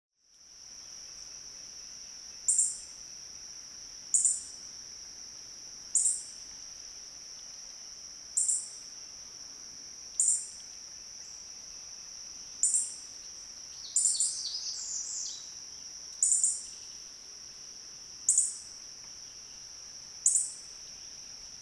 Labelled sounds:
Northern Cardinal (Cardinalis cardinalis)
- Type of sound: begging call
- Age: juvenile
- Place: Oak Hammock Trail, Merritt Island NWR, Brevard County, Florida, United States
- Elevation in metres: 0
- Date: 2018-05-12 08:32
- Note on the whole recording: Northern Cardinal juvenile begging type call, not seen, I had seen a female Northern Cardinal near this call